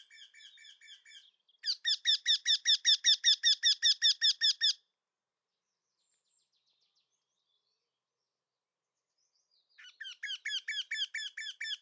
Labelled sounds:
Eurasian Wryneck (Jynx torquilla)